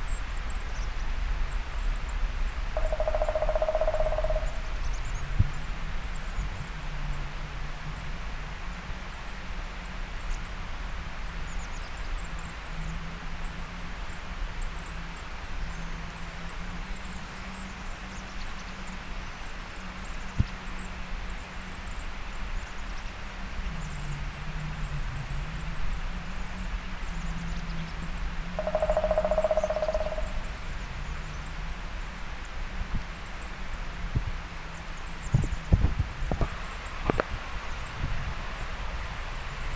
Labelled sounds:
Pileated Woodpecker (Dryocopus pileatus)